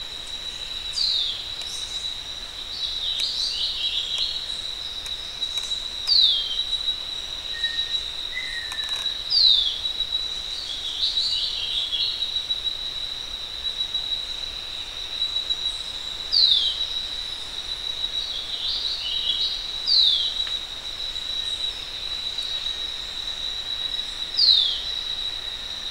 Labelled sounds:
Coopmans's Tyrannulet (Zimmerius minimus)
- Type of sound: call
- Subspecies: cumanensis
- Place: Cerro Humo, Sucre, Venezuela
- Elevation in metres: 600
- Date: 2003-07-30 07:00
- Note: ID certainty 100%. (Archiv. tape 173 side B track 39 seq. A)